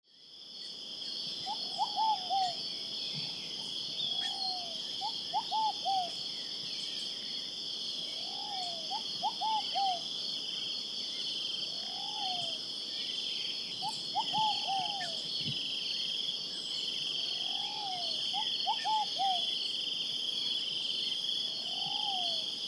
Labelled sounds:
Ruddy Pigeon (Patagioenas subvinacea)
- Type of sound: call, song
- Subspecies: ogilviegranti
- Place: Mirador - Zumba, Zamora Chinchipe, Ecuador
- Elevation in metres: 1800
- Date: 2016-02-16 09:00